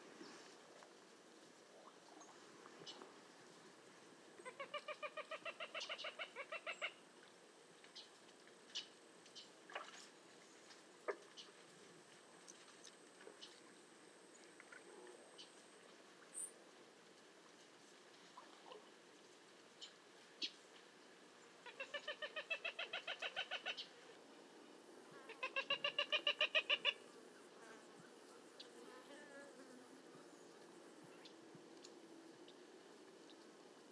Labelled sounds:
Cooper's Hawk (Accipiter cooperii)
- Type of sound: call